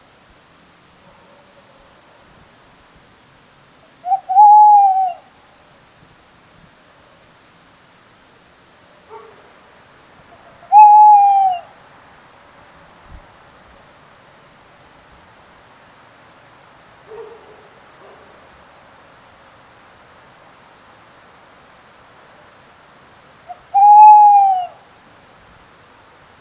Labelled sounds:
Tawny Owl (Strix aluco)
- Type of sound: call